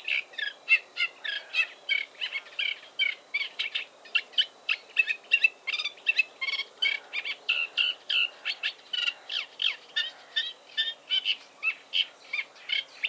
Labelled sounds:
Eurasian Reed Warbler (Acrocephalus scirpaceus)
- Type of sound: song